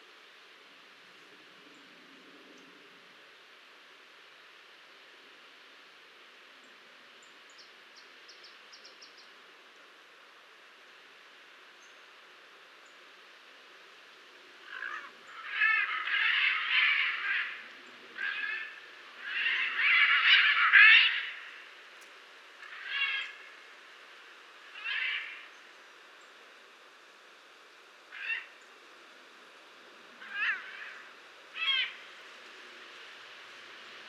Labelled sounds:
Military Macaw (Ara militaris)
- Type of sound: call